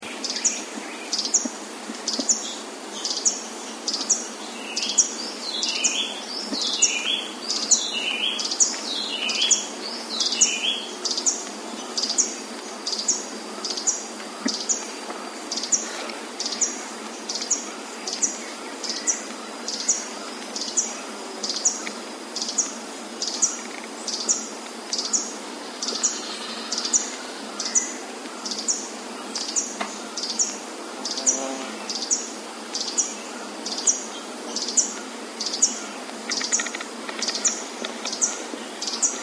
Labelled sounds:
Mexican Violetear (Colibri thalassinus)
- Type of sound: song
- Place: Old rd Cochabamba - V. Tunari, Camp 3; Carrasco NP, Cochabamba, Bolivia
- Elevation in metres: 1500
- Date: 1996-08-23 8:31
- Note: Repeated phrases, score for one phrase